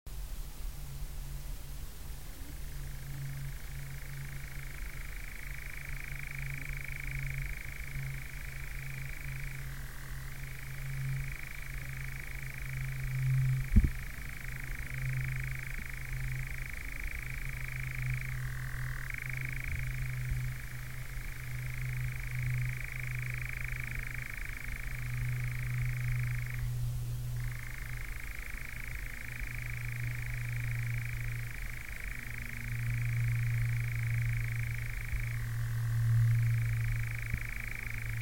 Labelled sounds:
European Nightjar (Caprimulgus europaeus)
- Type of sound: song
- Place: Slaley Forest, Northumberland, United Kingdom
- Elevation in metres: 300
- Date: 2018-05-31 22:30